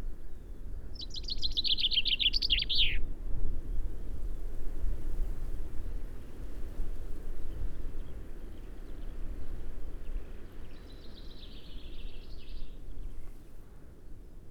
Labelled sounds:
Common Chaffinch (Fringilla coelebs)
- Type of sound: song